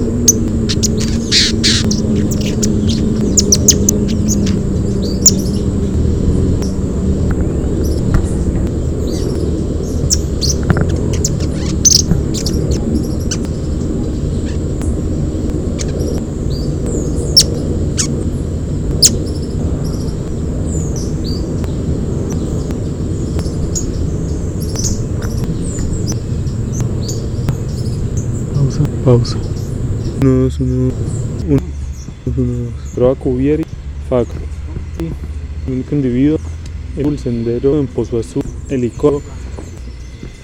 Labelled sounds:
Scaly-breasted Hummingbird (Phaeochroa cuvierii)
- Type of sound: song